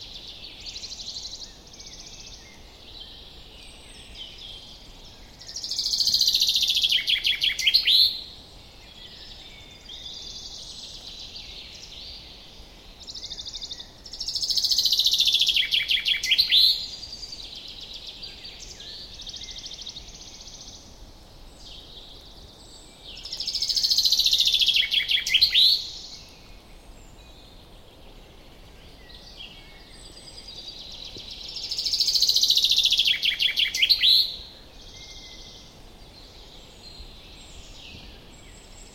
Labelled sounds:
Common Chaffinch (Fringilla coelebs)
- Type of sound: song